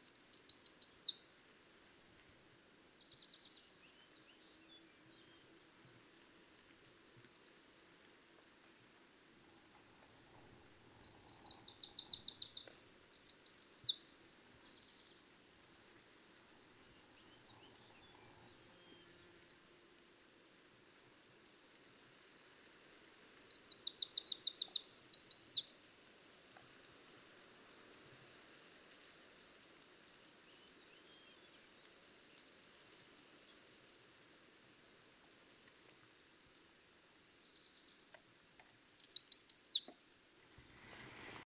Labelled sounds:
American Yellow Warbler (Setophaga aestiva)
- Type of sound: song